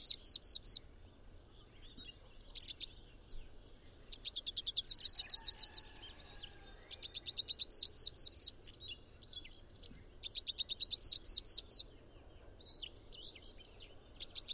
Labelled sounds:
Rufous-capped Warbler (Basileuterus rufifrons)
- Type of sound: song